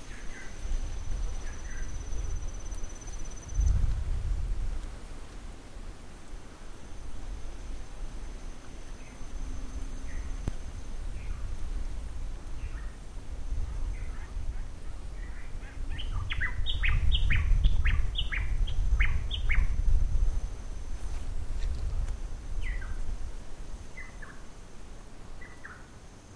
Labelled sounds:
Kikau (Foulehaio procerior)
- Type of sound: call